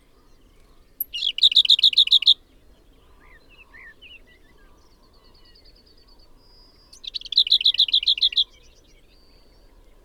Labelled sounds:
Lesser Whitethroat (Curruca curruca)
- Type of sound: song